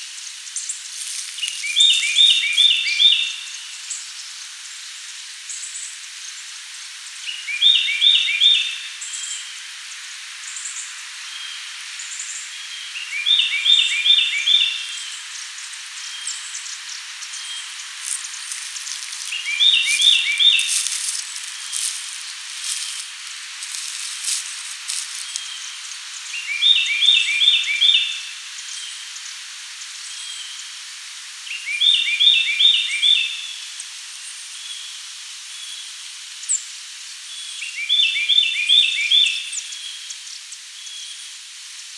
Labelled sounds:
Carolina Wren (Thryothorus ludovicianus)
- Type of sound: song